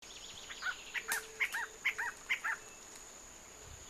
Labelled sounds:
Jet Antbird (Cercomacra nigricans)
- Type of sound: song
- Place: Laguna del Sonso [Colombia], Colombia
- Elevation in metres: 1000
- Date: 2010-02-01 14:00